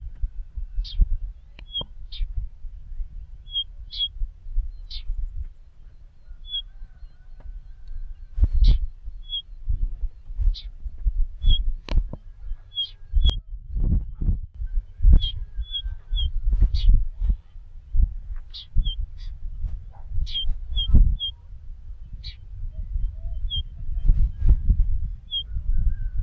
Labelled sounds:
Capped Wheatear (Oenanthe pileata)
- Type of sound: call
- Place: Maasai Mara National Reserve, Narok, Kenya
- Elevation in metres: 1500
- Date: 2014-08-28 07:30
- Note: Migrant. Non-breeding plumage